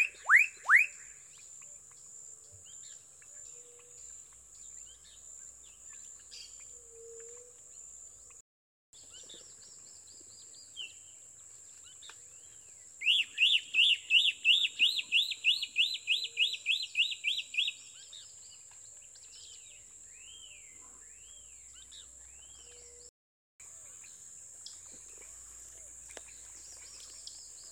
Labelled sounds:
Black-capped Donacobius (Donacobius atricapilla)